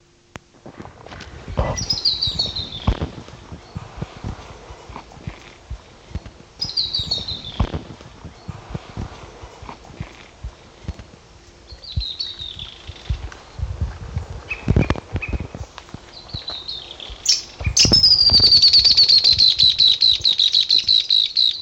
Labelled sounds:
Russet-mantled Softtail (Thripophaga berlepschi)
- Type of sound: call, song
- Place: Abra Barro Negro, Amazonas, Peru
- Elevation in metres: 2850